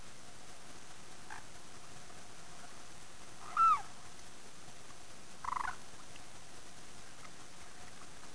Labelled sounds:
Mute Swan (Cygnus olor)
- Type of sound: call
- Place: Tacumshin Lake (East End), County Wexford, Ireland
- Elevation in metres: 0
- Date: 2024-01-14 01:00